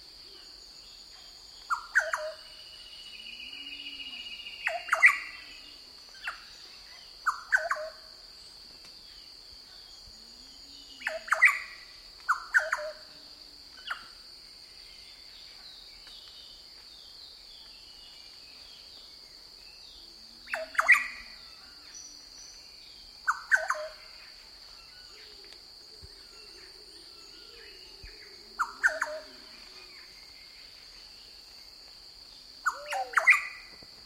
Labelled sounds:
Green Oriole (Oriolus flavocinctus)
- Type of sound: song